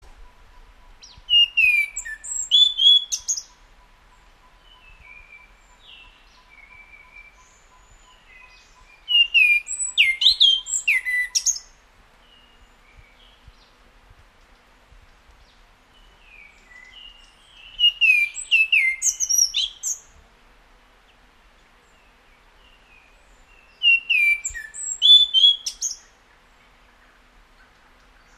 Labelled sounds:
Orange Ground Thrush (Geokichla gurneyi)
- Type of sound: song
- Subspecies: disruptans
- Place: Seldomseen, Vumba, Zimbabwe
- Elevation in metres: 1600
- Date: 2013-04-01 16:15
- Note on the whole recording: Singing from the centre of a tree around 3 metres off the ground